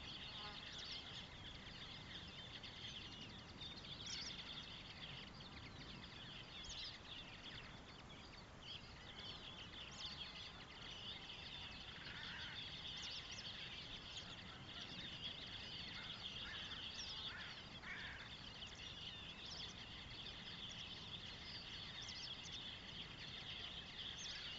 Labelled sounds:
Common Linnet (Linaria cannabina)